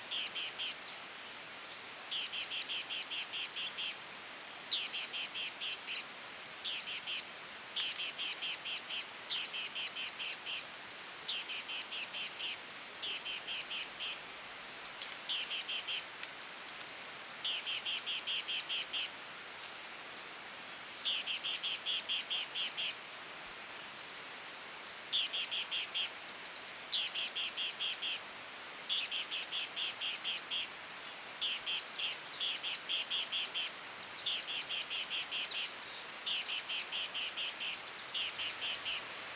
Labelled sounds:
Rufescent Prinia (Prinia rufescens)